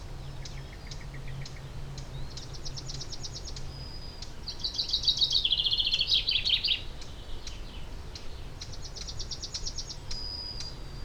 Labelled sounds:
Common Chaffinch (Fringilla coelebs)
- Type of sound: song